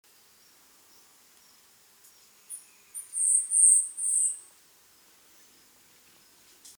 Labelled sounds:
Pectoral Sparrow (Arremon taciturnus)
- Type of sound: song
- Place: Road to Remanso, Lençóis, Chapada Diamantina, BA, Brazil
- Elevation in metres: 480
- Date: 2001-11-22 06:07